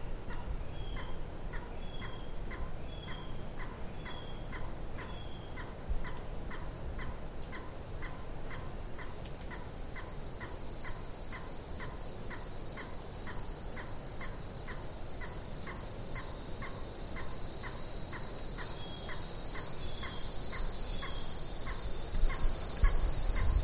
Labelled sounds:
Red-necked Crake (Rallina tricolor)
- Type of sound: call